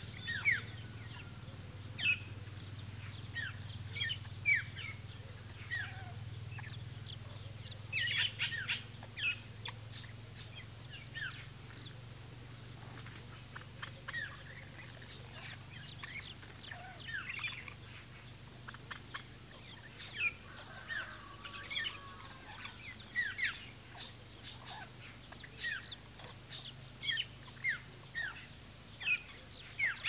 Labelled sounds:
Red-lored Amazon (Amazona autumnalis)
- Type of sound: call